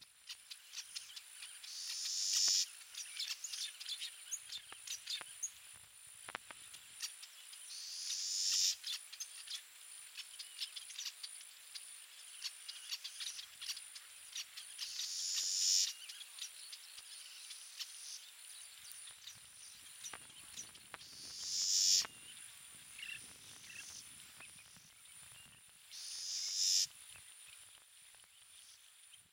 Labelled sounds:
Winding Cisticola (Cisticola marginatus)
- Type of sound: song
- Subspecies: amphilectus
- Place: Plaine du Sô, Abomey-Calavi, Benin
- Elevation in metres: 0
- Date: 2014-11-30 09:30